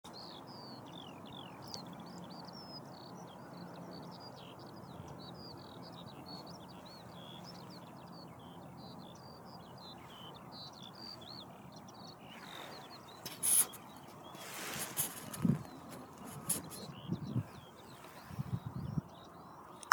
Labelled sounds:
Eurasian Skylark (Alauda arvensis)
- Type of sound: song
- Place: RSPB Rainham Marshes, Purfleet, Thurrock, England, United Kingdom
- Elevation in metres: 0
- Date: 2022-04-14 12:09